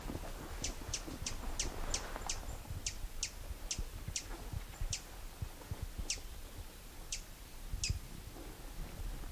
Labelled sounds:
Longuemare's Sunangel (Heliangelus clarisse)
- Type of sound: song
- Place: Soatá, Alto Onzaga, Santander, Colombia
- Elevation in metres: 2500
- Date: 2005-10-03 6:17